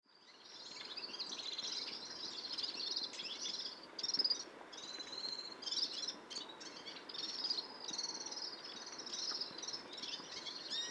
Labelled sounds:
Red-fronted Serin (Serinus pusillus)
- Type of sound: song
- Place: Parvar, Mahdishahr, Mazandaran Province, Iran
- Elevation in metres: 1900
- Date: 2017-04-19 18:28